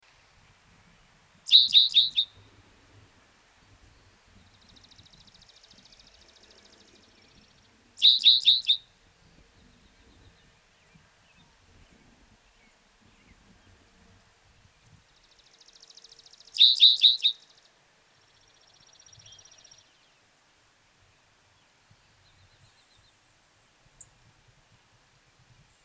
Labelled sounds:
Spotted Towhee (Pipilo maculatus)
- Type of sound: song
- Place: Mt Tolmie, Victoria, Vancouver Island, British Columbia, Canada
- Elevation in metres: 100
- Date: 2019-05-25 07:30